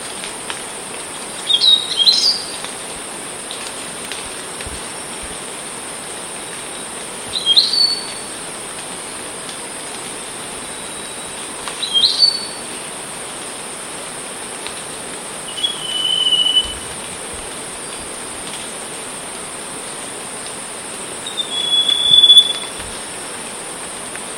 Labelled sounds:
Mountain Tailorbird (Phyllergates cucullatus)